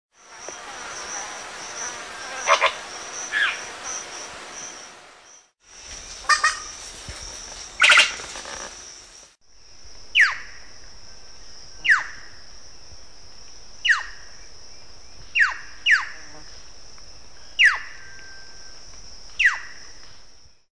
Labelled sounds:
Azure-naped Jay (Cyanocorax heilprini)
- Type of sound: call
- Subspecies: heilprini
- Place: Rio Ventuari, Venezuela
- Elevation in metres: 100
- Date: 2006-03-15 10:00